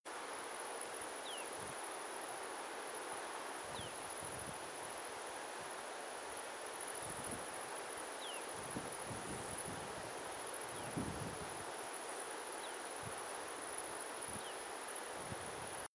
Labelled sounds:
Lapland Longspur (Calcarius lapponicus)
- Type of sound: flight call
- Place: Oosterend Terschelling, Terschelling, Friesland, Netherlands
- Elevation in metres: 0
- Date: 2015-09-21 12:30
- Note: The surf of the North Sea in the back